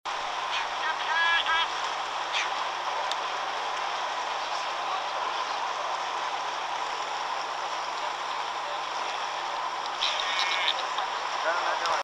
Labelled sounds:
Chatham Albatross (Thalassarche eremita)
- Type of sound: call
- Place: Chatham Islands: at sea near Pyramid Rock, New Zealand
- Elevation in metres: 0
- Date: 2000-12-06 09:00
- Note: sound taken off a video